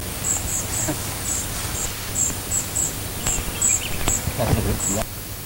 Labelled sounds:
Tawny-breasted Parrotfinch (Erythrura hyperythra)
- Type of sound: begging call, call
- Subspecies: hyperythra
- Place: Kawah Ijen, Sempol, Bondowoso, Jawa Timur, Indonesia
- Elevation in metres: 2200
- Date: 1990-06-30 09:25